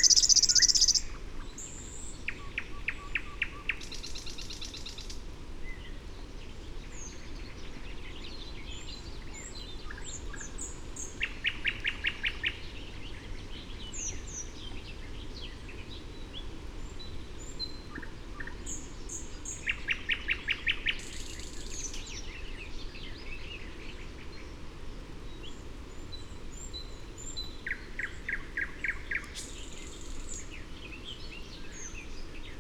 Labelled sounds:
River Warbler (Locustella fluviatilis)
- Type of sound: song